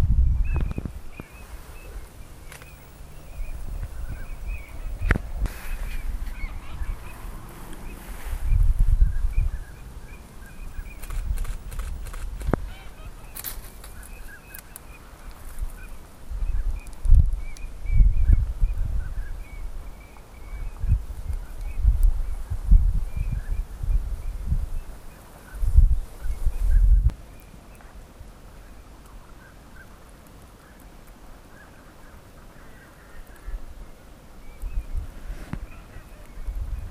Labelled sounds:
Green-winged Teal (Anas carolinensis)
- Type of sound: call